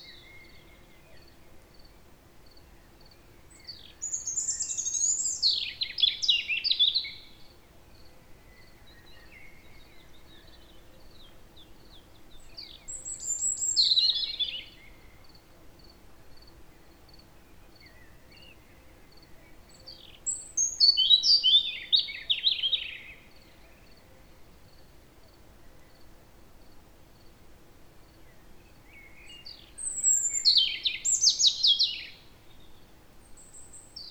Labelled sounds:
European Robin (Erithacus rubecula)
- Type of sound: song